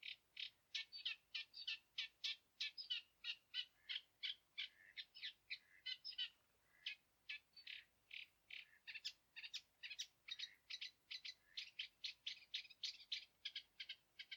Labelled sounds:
Eurasian Reed Warbler (Acrocephalus scirpaceus)
- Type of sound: song